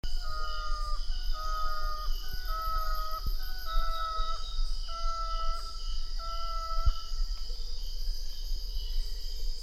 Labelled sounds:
Slaty-backed Forest Falcon (Micrastur mirandollei)
- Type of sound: call, song
- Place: Porto Velho, Rondônia, Brazil
- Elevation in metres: 120
- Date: 2011-02-14 05:30